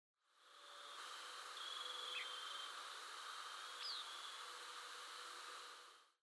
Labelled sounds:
Bicknell's Thrush (Catharus bicknelli)
- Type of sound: flight call
- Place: Elkins Park, United States
- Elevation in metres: 50
- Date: 2015-10-05 23:10
- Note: This call meets the parameters for possible Bicknell's Thrush nocturnal flight call, with a highest point of 5.4kHz at the initial peak and 3.5kHz at the end of the call. There is a slight "hump" but it doesn't reach the frequency of the initial peak